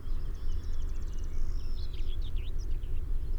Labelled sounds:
Corn Bunting (Emberiza calandra)
- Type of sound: song
- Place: Champagne, Geneva Canton, Switzerland
- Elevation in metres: 440
- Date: 2023-06-21